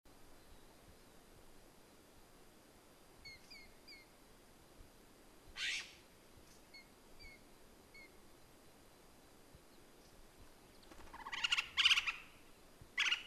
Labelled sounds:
Sharp-shinned Hawk (Accipiter striatus)
- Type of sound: call
- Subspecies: velox
- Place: Los Manzanos, Sierra San Pedro Martir, Baja California, Mexico
- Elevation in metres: 1700
- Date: 2010-09-24
- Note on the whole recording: hawk calls very soft, flicker agitated by hawk, and presumably the jay, too